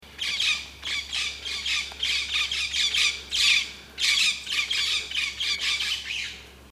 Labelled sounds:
Red-billed Parrot (Pionus sordidus)
- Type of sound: flight call
- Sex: female, male
- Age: adult
- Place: Mindo, Pichincha, Ecuador
- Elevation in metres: 2050
- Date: 2020-02-24 09:00